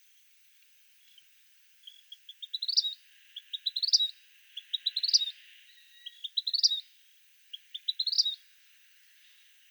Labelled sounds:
Vermilion Flycatcher (Pyrocephalus obscurus)
- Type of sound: song
- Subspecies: mexicanus
- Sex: male
- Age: adult
- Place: San agustin Etla, Pequeña colina, Mexico
- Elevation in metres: 1700
- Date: 2021-04-08 06:30